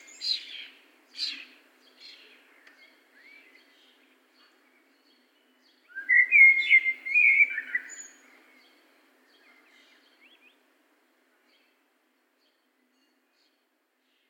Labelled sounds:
Common Blackbird (Turdus merula)